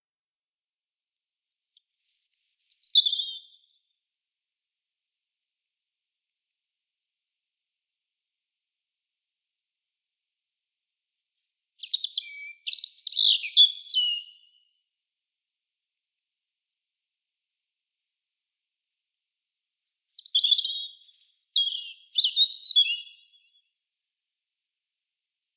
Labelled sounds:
European Robin (Erithacus rubecula)
- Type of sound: song
- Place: Essen-Werden, Ruhrgebiet, Nordrhein-Westfalen, Germany
- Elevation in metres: 90
- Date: 2017-03-25 04:31
- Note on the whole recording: The street gave the Robin's song an amazing natural echo